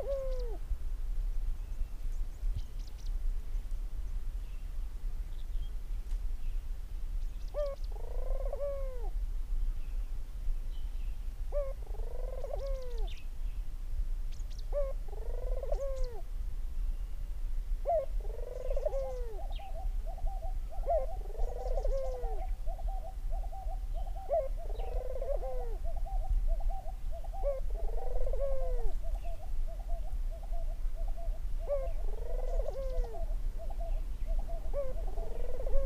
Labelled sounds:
African Collared Dove (Streptopelia roseogrisea)
- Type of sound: song